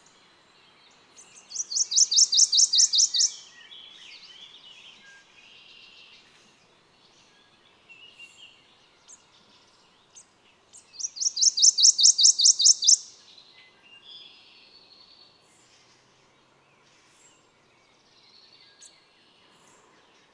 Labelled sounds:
Prothonotary Warbler (Protonotaria citrea)